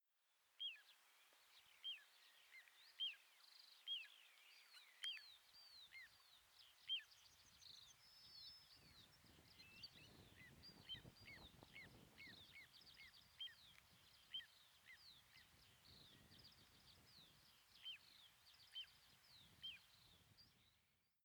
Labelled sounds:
Little Ringed Plover (Charadrius dubius)
- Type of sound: call
- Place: Gmina Rydzyna (near Tarnowa Łąka), leszczyński, wielkopolskie, Poland
- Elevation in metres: 80
- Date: 2019-06-19 14:30